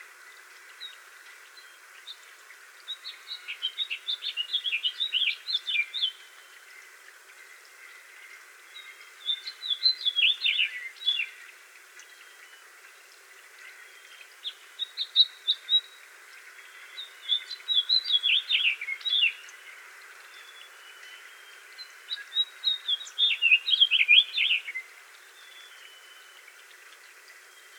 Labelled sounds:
House Finch (Haemorhous mexicanus)
- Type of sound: song